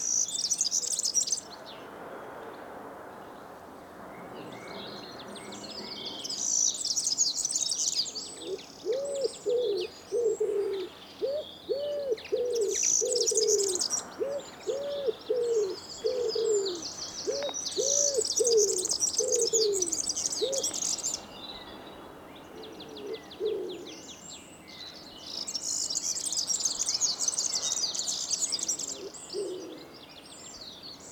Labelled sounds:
European Serin (Serinus serinus)
- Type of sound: song